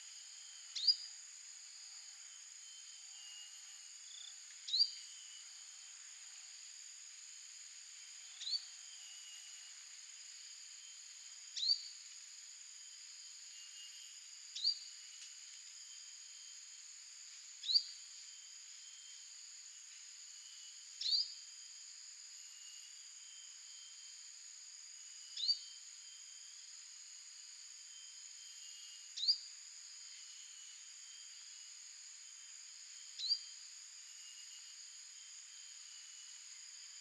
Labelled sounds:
Brown-throated Sunbird (Anthreptes malacensis)
- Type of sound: song
- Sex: male
- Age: adult
- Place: Mandai Track 7, Singapore
- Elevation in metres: 10
- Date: 2023-08-05 10:06